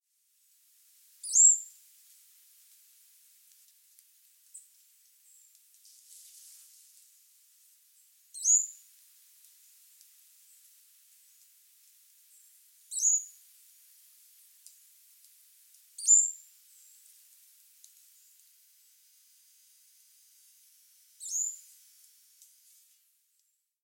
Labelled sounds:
Madeira Firecrest (Regulus madeirensis)
- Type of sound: call
- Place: São Vicente, Madeira, Madeira, Portugal
- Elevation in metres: 320
- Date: 2016-09-30 19:50